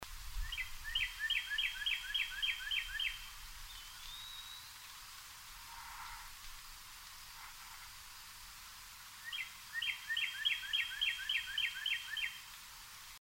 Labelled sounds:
Northern Cardinal (Cardinalis cardinalis)
- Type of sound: call
- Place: Stony Creek Metropark, Macomb County, Michigan, United States
- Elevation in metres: 240
- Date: 2015-06-12 09:00